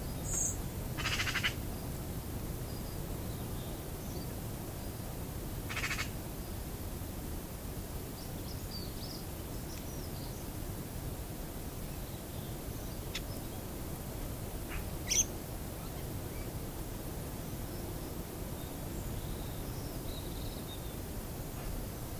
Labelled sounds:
Eurasian Reed Warbler (Acrocephalus scirpaceus)
- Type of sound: call